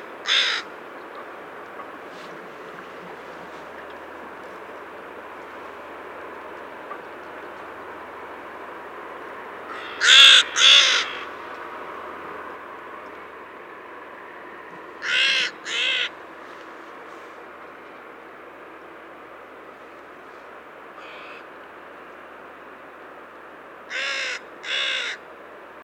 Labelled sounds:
American Crow (Corvus brachyrhynchos)
- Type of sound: call